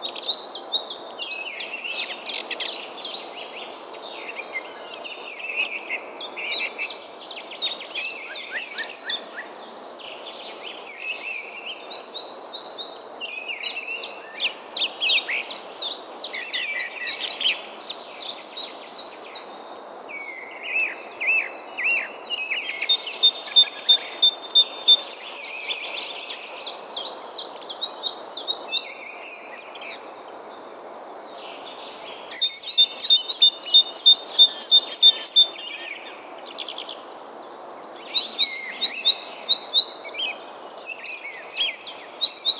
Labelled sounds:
Great Tit (Parus major)
- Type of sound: song